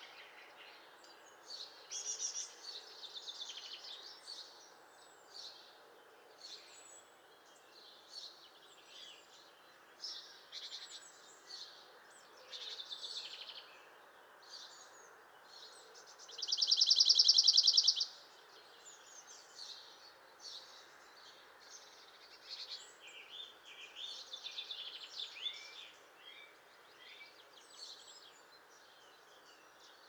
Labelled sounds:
Cirl Bunting (Emberiza cirlus)